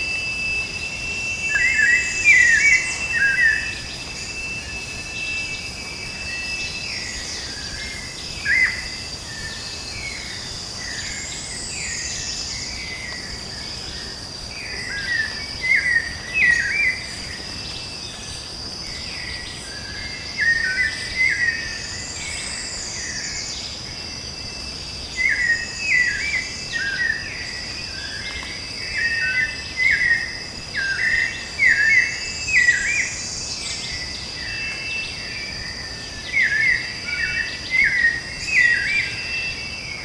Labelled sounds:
White-necked Thrush (Turdus albicollis)
- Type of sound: song